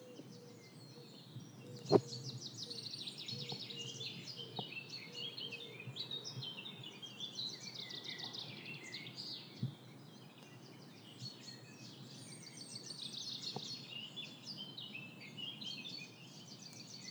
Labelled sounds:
Eurasian Blackcap (Sylvia atricapilla)